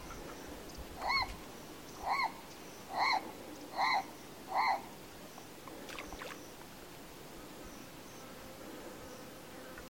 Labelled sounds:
Schalow's Turaco (Tauraco schalowi)
- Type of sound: song
- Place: Choma, Southern, Zambia
- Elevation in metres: 1400
- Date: 2015-02-11 10:00
- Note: Calls given from within a thicket